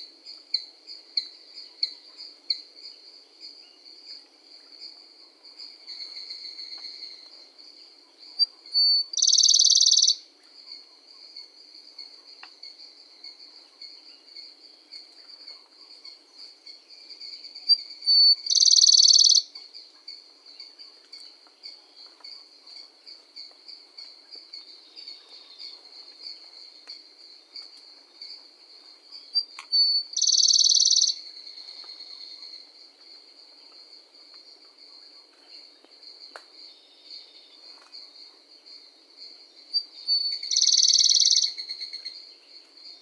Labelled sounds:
Brown Emutail (Bradypterus brunneus)
- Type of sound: song